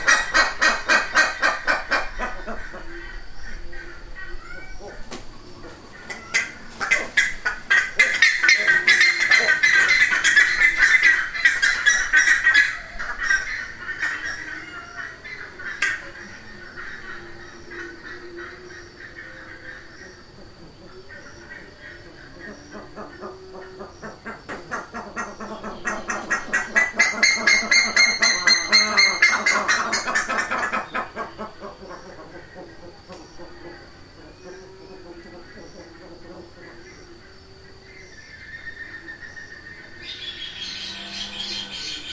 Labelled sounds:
Buff-necked Ibis (Theristicus caudatus)
- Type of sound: dawn song